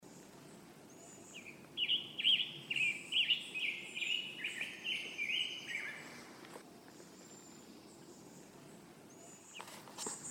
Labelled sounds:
Western Tanager (Piranga ludoviciana)
- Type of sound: song
- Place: Sequim, Clallam County, Washington, United States
- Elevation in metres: 30
- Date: 2018-06-04 13:00
- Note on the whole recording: A flock of 4 four fledglings of a family were feeding in a thicket and probably a parent was giving the warning call